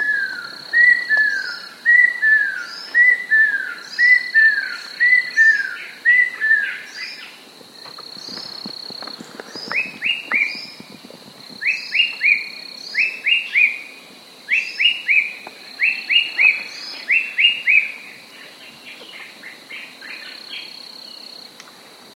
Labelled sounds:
Barred Long-tailed Cuckoo (Cercococcyx montanus)
- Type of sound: song